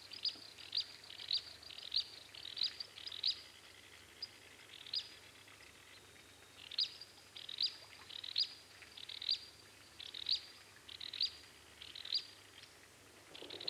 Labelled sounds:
Black-fronted Dotterel (Elseyornis melanops)
- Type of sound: call